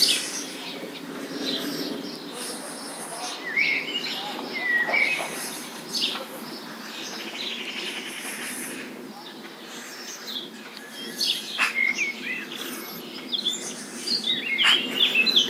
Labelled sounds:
Eurasian Magpie (Pica pica)
- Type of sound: call